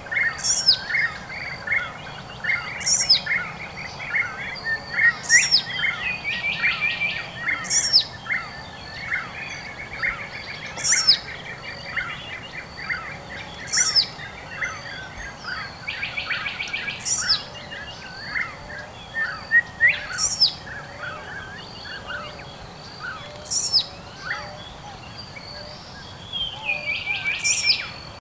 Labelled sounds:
Lesser Ground Cuckoo (Morococcyx erythropygus)
- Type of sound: song